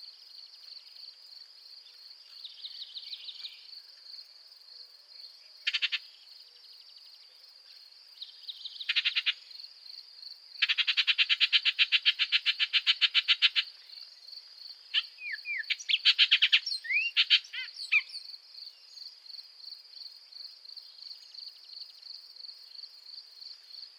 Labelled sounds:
Bullock's Oriole (Icterus bullockii)